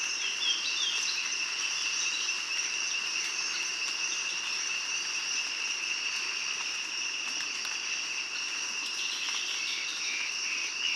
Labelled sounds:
Dusky-throated Antshrike (Thamnomanes ardesiacus)